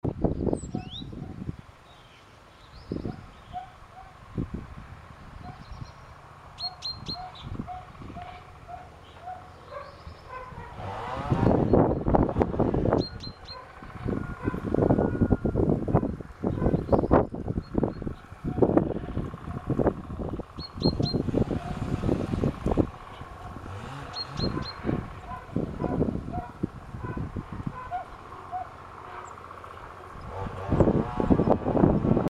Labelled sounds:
Great Tit (Parus major)
- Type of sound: call
- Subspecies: major
- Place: Toky, Pidvolochys'kyi district, Ternopil's'ka oblast, Ukraine
- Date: 2019-04-03 18:31